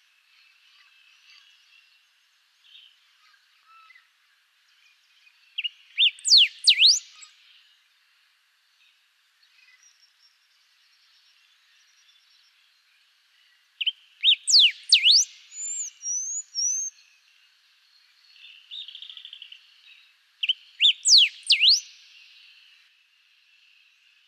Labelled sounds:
Golden-billed Saltator (Saltator aurantiirostris)
- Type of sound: song